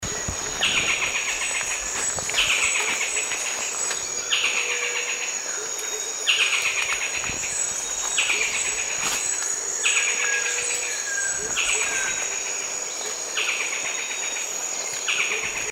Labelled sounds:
Chiriqui Foliage-gleaner (Automolus exsertus)
- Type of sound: song
- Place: Bosque del Rio Tigre Lodge, Osa Peninsula, Costa Rica
- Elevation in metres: 130
- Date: 2014-01-22 07:30